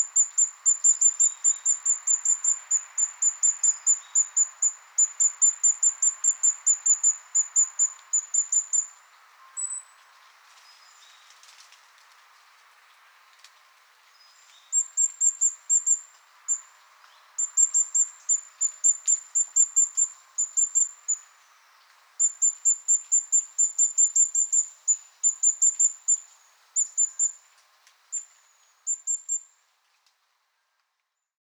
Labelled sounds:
Common Firecrest (Regulus ignicapilla)
- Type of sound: call